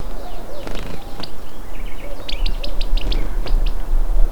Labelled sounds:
White-throated Tyrannulet (Mecocerculus leucophrys)
- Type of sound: call, flight call
- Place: Reserva Natural La Cabaña, Tunja, Boyacá, Colombia
- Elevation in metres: 2900
- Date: 2019-04-20 7:16